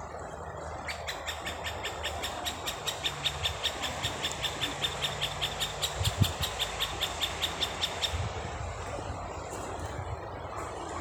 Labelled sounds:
Middle Spotted Woodpecker (Dendrocoptes medius)
- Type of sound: call